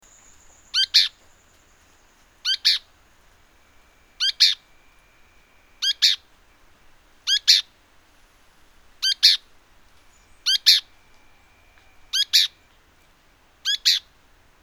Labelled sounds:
Pale-breasted Spinetail (Synallaxis albescens)
- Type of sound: song
- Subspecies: insignis
- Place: Laguna de Pedro Palo, Cundinamarca, Colombia
- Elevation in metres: 2000
- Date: 2011-06-05 12:40